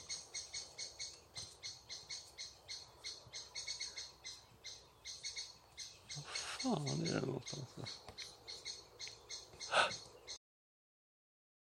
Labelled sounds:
Lesser Spotted Woodpecker (Dryobates minor)
- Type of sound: alarm call